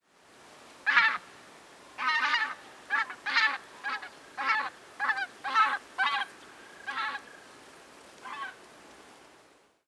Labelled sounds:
Tundra Bean Goose (Anser serrirostris)
- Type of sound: flight call
- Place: Gmina Milicz, Milicz County, Dolnośląskie, Poland
- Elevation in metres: 90
- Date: 2020-10-25 09:28
- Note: Five birds landing on the fish pond. ME 66, ZOOM H5